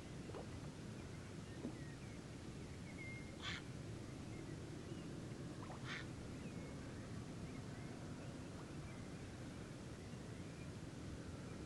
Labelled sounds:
Little Egret (Egretta garzetta)
- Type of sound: flight call